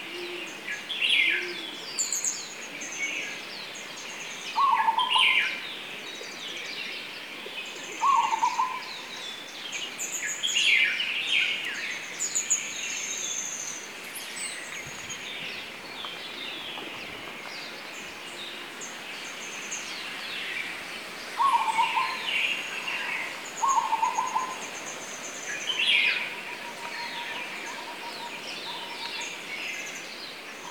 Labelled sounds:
Zebra Dove (Geopelia striata)